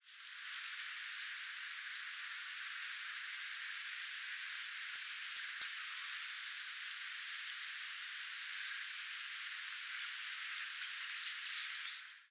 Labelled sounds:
Rustic Bunting (Emberiza rustica)
- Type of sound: call, flight call
- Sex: male
- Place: Chiavari, Città Metropolitana di Genova, Liguria, Italy
- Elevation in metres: 10
- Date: 2023-10-15 09:40
- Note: audio heavily edited to remove cameras and chitchats